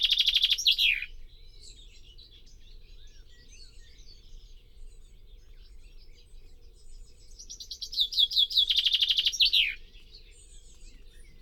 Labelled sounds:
Common Chaffinch (Fringilla coelebs)
- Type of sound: song